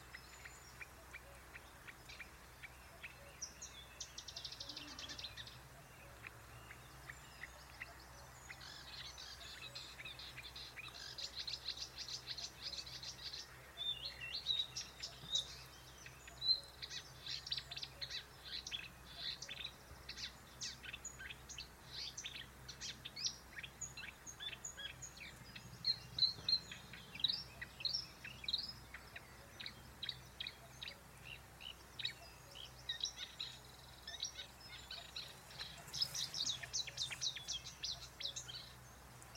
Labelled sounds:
Marsh Warbler (Acrocephalus palustris)
- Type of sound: imitation, song, mimicry/imitation
- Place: Genneper Parken, Eindhoven, Noord-Brabant, Netherlands
- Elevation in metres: 20
- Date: 2020-06-16